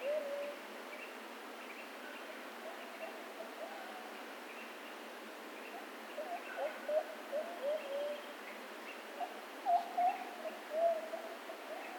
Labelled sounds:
Plumbeous Pigeon (Patagioenas plumbea)
- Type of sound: song